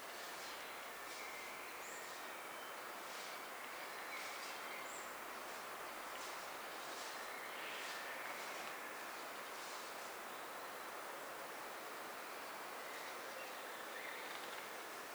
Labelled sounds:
Common Blackbird (Turdus merula)
- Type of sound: song